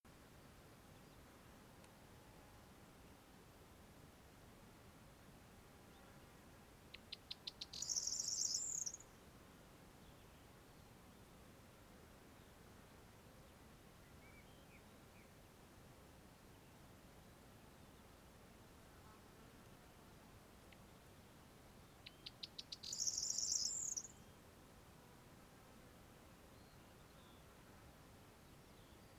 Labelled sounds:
Corn Bunting (Emberiza calandra)
- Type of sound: song
- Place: Gmina Niechlów (near Miechów), górowski, Dolnośląskie, Poland
- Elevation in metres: 90
- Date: 2021-06-28 18:24
- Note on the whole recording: Farmland with tree lines. Bird singing from small shrub. Recorder zoom H1n. No edit